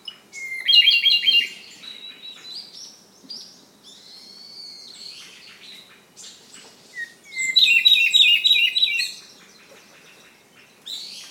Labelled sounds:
Ryukyu Robin (Larvivora komadori)
- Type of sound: song